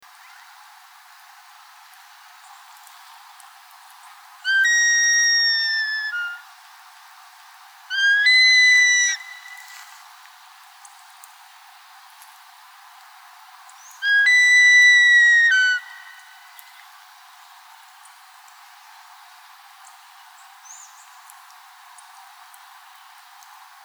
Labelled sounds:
Chaco Eagle (Buteogallus coronatus)
- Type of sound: song
- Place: Taubaté, Taubaté, São Paulo, Brazil
- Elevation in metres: 650
- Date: 2018-07-08 10:00